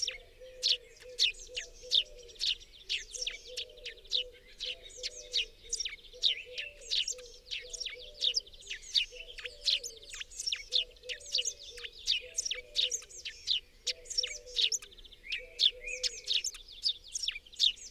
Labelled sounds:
Eurasian Blue Tit (Cyanistes caeruleus)
- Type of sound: song